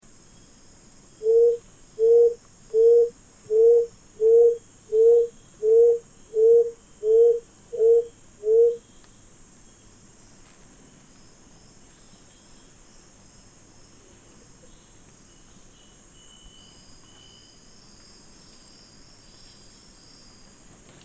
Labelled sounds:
Five-colored Barbet (Capito quinticolor)
- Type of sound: song
- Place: Playa de Oro, Esmeraldas, Ecuador
- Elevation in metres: 300
- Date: 2012-02-23 10:30
- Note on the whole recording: natural vocalization; song from an unseen bird high in the canopy. Some editing in this cut